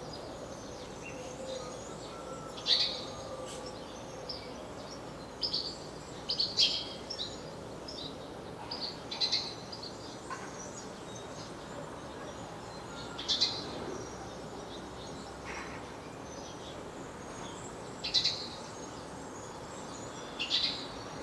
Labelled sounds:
House Sparrow (Passer domesticus)
- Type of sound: call